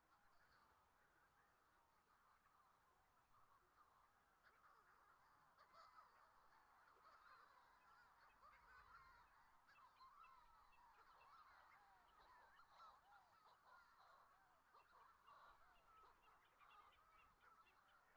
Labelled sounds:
Manx Shearwater (Puffinus puffinus)